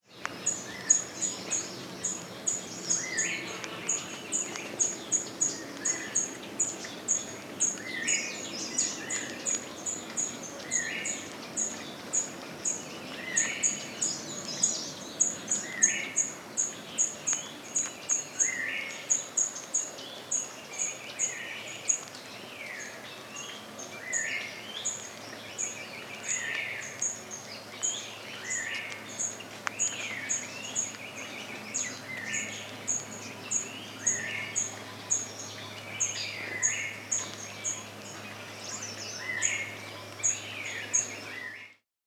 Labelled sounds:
Ashy-throated Warbler (Phylloscopus maculipennis)
- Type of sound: call
- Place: Shivapuri National Park, Kathmandu, Bagmati Province, Nepal
- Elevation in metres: 2400
- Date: 2023-03-14 09:00